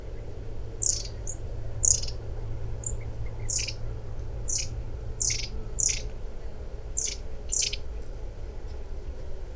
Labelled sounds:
Long-tailed Tit (Aegithalos caudatus)
- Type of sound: call
- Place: Hyères, Var, Provence-Alpes-Côte d'Azur, France
- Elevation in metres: 0
- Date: 2020-04-09 15:30